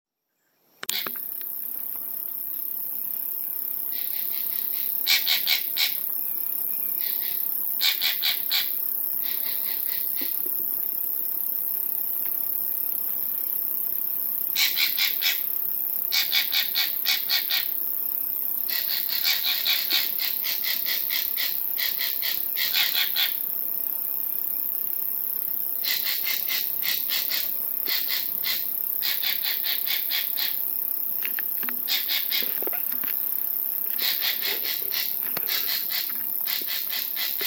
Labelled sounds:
Inca Jay (Cyanocorax yncas)
- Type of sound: song
- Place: Samaná, Caldas, Colombia
- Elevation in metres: 1600
- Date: 2020-05-09 07:30